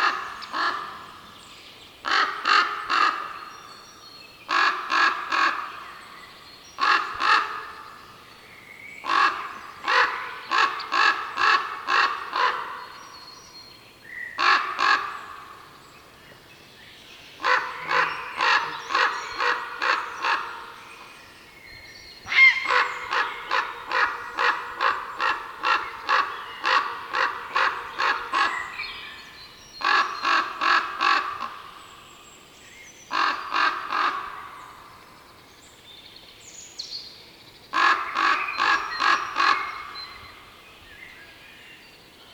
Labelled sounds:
Northern Raven (Corvus corax)